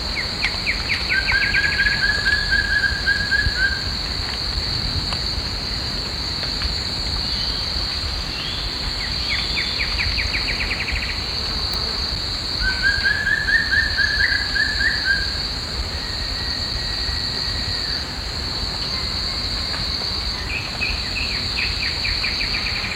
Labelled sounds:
Wing-barred Piprites (Piprites chloris)